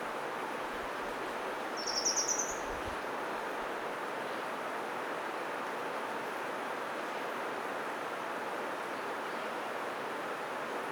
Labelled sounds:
White-bellied Erpornis (Erpornis zantholeuca)
- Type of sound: song
- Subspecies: griseiloris
- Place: Taiwan, New Taipei City
- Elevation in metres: 260
- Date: 2021-04-24 10:10
- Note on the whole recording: The possible song with 8-notes between 4,500-8,000 Hz from a bird singing in a tree canopy along the stream